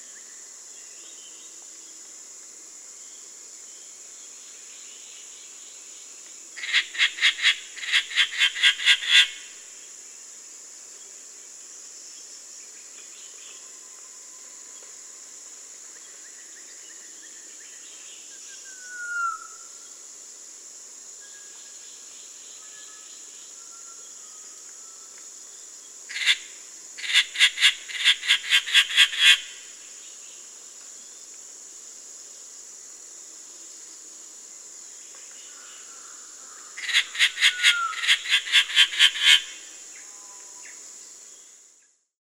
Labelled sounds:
Bornean Black Magpie (Platysmurus aterrimus)
- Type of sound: call